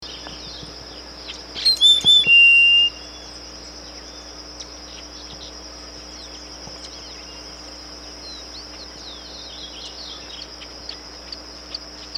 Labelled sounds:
Scarlet-headed Blackbird (Amblyramphus holosericeus)
- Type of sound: song
- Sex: male
- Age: adult
- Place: Corredor do Pinheiro road, Cordões Litorâneos region, Rio Grande, Rio Grande do Sul, Brazil
- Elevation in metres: 10
- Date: 2019-11-22 07:00